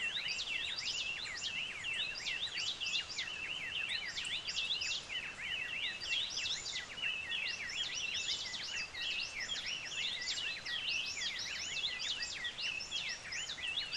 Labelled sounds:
Plain-tailed Wren (Pheugopedius euophrys)
- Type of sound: song